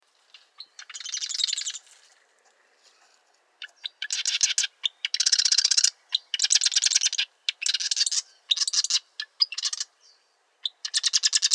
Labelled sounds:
Marsh Wren (Cistothorus palustris)
- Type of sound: song
- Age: adult
- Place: San Bernardino National Wildlife Refuge, Cochise County, Arizona, United States
- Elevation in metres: 1100
- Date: 2020-03-07 08:44
- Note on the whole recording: singing from low in reeds, stopping singing when it moved into the lower several meters of a cottonwood to forage; wintering (or migrating) bird different from recorded earlier (no 2 of 2 recorded on this date); probably C. p. plesius